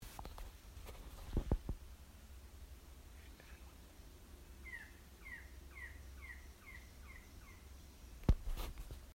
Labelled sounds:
Uniform Antshrike (Thamnophilus unicolor)
- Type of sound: call
- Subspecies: unicolor
- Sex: male
- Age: adult
- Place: Mindo, San Miguel de los Bancos, Pichincha, Ecuador
- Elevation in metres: 1500
- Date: 2019-09-07 09:30
- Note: forrest interior, dense tangles, male came out after pishing